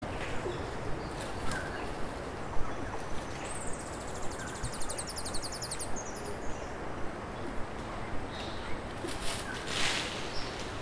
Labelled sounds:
Mangrove Hummingbird (Amazilia boucardi)
- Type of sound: flight call
- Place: Sámara, Provincia de Guanacaste, Costa Rica
- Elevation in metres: 10
- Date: 2017-01-19 08:00